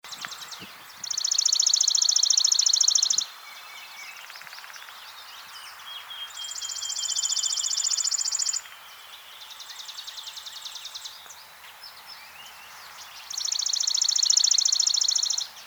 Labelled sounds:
Chipping Sparrow (Spizella passerina)
- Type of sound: song
- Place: Tama (near Burlington), Des Moines, Iowa, United States
- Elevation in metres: 220
- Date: 2019-04-16 10:30
- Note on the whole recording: Three different individuals singing 3 different songs. Closest individuals were about 25ft from me and maybe 30ft apart and the more distant bird is about 40-50ft from me, all in a grassy yard and singing from different evergreen trees